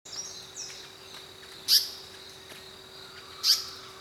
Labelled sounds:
Indian Paradise Flycatcher (Terpsiphone paradisi)
- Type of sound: call
- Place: Aralam WLS, Kannur, Kerala, India
- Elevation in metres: 70
- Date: 2015-01-11 07:00